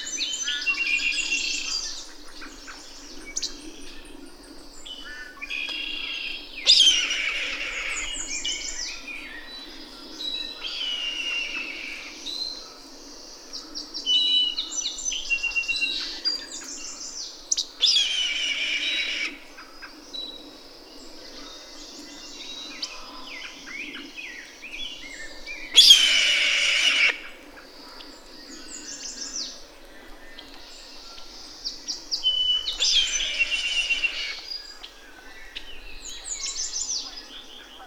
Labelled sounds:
Red-tailed Hawk (Buteo jamaicensis)
- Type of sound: call